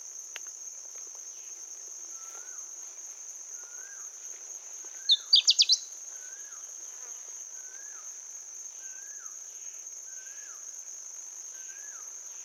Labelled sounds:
Pale-footed Bush Warbler (Urosphena pallidipes)
- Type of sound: song